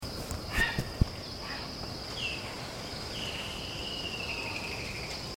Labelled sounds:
Grey Heron (Ardea cinerea)
- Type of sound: call
- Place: Chiredzi, Masvingo Province, Zimbabwe
- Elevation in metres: 300
- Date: 2019-12-05 04:30
- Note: Bird calling while flying past campsite overlooking the river